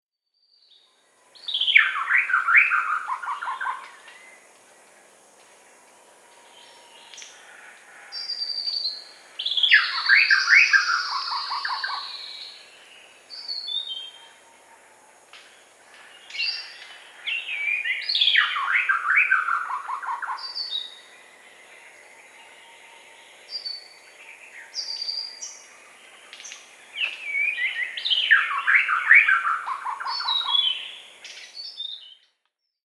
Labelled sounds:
White-crowned Shama (Copsychus stricklandii)
- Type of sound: song
- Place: Lower Kinabatangan River, Sabah, Borneo, Malaysia
- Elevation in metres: 20
- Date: 2015-07-22 08:00